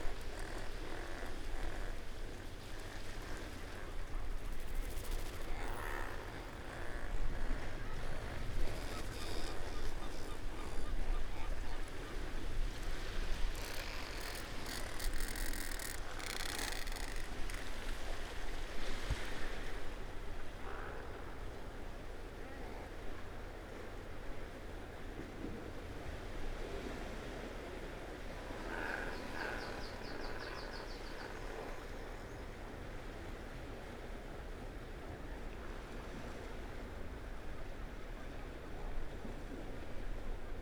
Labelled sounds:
Razorbill (Alca torda)
- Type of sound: call